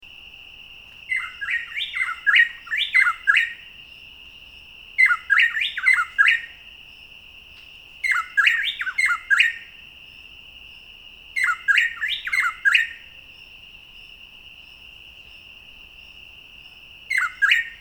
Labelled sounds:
Rosy Thrush-tanager (Rhodinocichla rosea)
- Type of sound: song
- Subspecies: harterti
- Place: Clarita Botero, Ibagué, Tolima, Colombia
- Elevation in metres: 1700
- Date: 2011-07-01 07:50
- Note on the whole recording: natural vocalization; song from a pair of birds